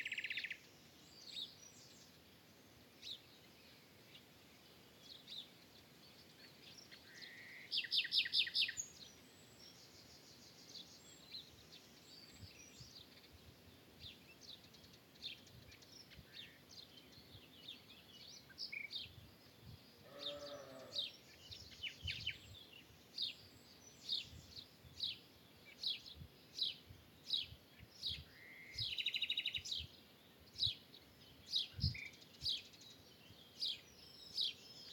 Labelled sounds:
Common Nightingale (Luscinia megarhynchos)
- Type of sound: song